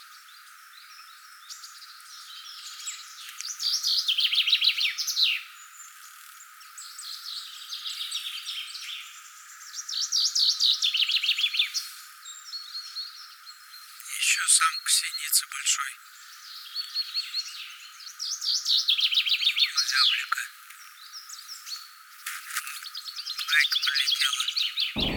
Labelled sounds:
Common Chaffinch (Fringilla coelebs)
- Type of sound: song